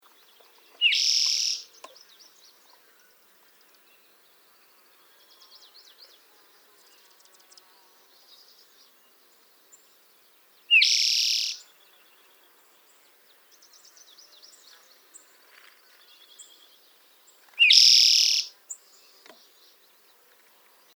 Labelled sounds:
Spotted Towhee (Pipilo maculatus)
- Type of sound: song
- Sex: male
- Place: Blue Ridge Rd, Solano County, California, United States
- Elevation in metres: 750
- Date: 2023-05-09 10:03